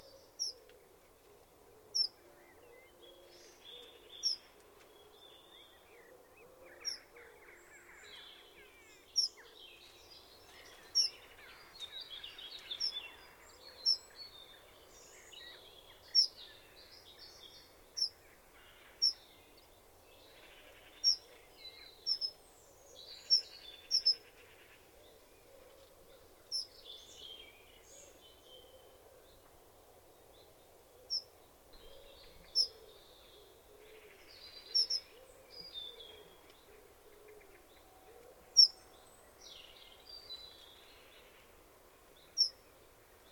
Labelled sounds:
Dunnock (Prunella modularis)
- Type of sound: call
- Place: Bernissart, Hainaut, Wallonie, Belgium
- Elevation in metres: 30
- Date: 2020-05-03 20:00
- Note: HP Filter 750Hz, -6dB. Telinga Pro 5 + Mixpre 3